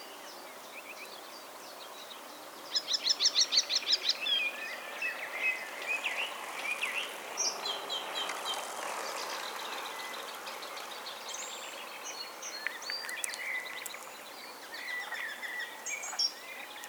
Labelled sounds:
Icterine Warbler (Hippolais icterina)
- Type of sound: song